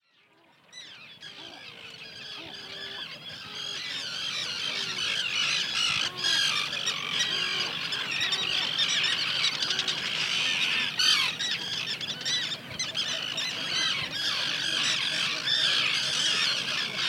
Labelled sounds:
Common Tern (Sterna hirundo)
- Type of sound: alarm call, call, flight call
- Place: Cudrefin, Broye-Vully, Vaud, Switzerland
- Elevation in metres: 440
- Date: 2018-05-21 09:00
- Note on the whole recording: colony of about 60+ birds